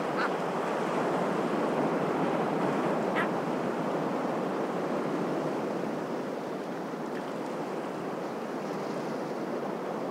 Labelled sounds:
Heermann's Gull (Larus heermanni)
- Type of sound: call